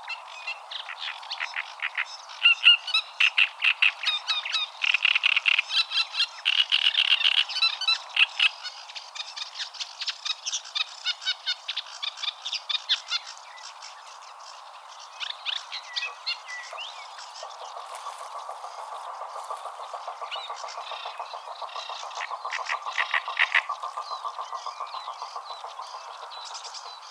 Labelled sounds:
Great Reed Warbler (Acrocephalus arundinaceus)
- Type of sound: song